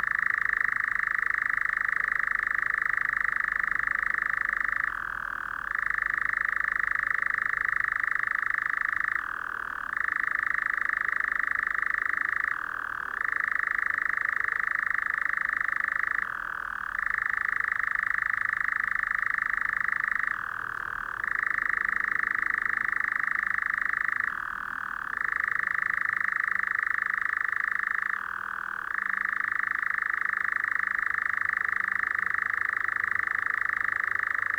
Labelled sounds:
European Nightjar (Caprimulgus europaeus)